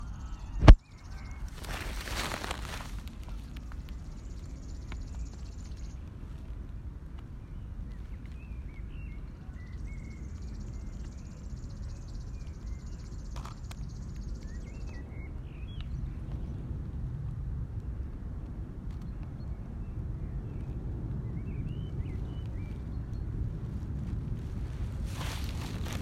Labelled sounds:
River Warbler (Locustella fluviatilis)
- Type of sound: song
- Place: İstanbul, Sarıyer, İstanbul, Turkey
- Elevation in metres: 90
- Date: 2020-05-14 18:40